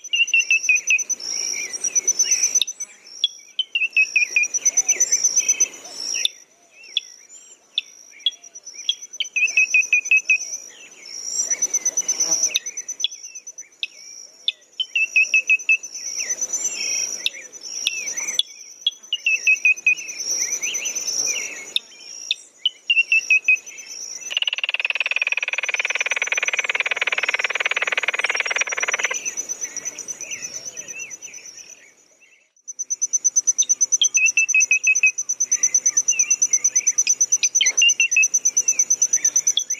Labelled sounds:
Grey-breasted Crake (Laterallus exilis)